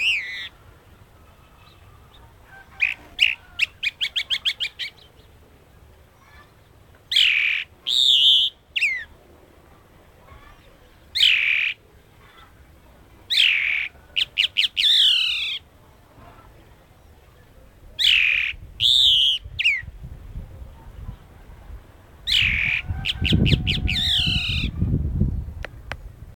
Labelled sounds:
Chalk-browed Mockingbird (Mimus saturninus)
- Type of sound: song